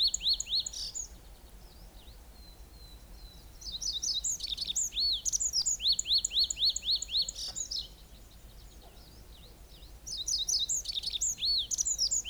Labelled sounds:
Olive-backed Pipit (Anthus hodgsoni)
- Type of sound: song